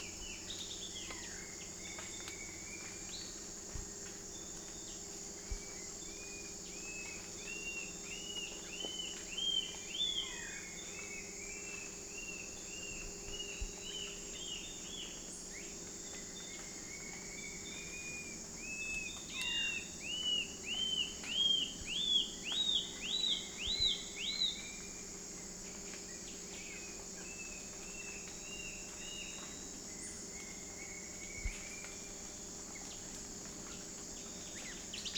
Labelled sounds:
Grey Antwren (Myrmotherula menetriesii)
- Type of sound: song
- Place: Reserva Nacional Allpahuayo Mishana, km 28 carretera Iquitos Nauta, Loreto, Peru
- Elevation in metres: 150
- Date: 2018-05-14 07:30
- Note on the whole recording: Se observó a la especie acompañando una bandada mixta de sotobosque en tierra firme (bosques sobre arena blanca) a 2 m sobre el nivel del suelo, se encontraba en búsqueda de alimento